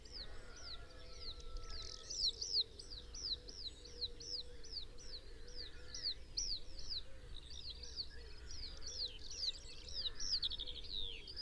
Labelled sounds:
Eurasian Skylark (Alauda arvensis)
- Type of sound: song
- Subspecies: arvensis
- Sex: male
- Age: adult
- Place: Ryedale District, (near Helperthorpe), North Yorkshire, England, United Kingdom
- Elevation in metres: 80
- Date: 2019-06-09 05:33